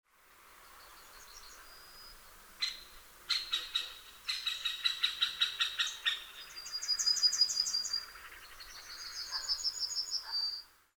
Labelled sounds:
Middle Spotted Woodpecker (Dendrocoptes medius)
- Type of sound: call
- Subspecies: medius
- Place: Secymin, Middle Vistula River, Poland
- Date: 2010-02-27 15:00
- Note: call beginning of territoriality after separation from winter flocks